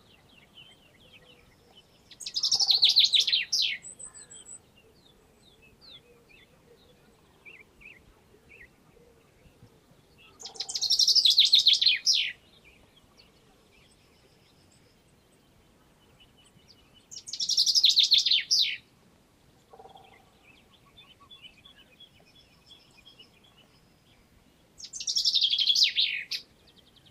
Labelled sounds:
Common Chaffinch (Fringilla coelebs)
- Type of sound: song